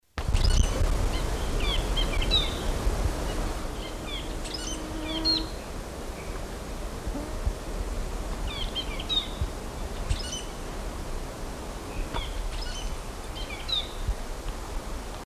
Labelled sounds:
Chestnut-breasted Chlorophonia (Chlorophonia pyrrhophrys)
- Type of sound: song
- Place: Finca La Selva (Quebrada San Jose), sobre Toche, Cajamarca, Tolima, Colombia
- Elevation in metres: 2600
- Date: 1998-07-16 13:20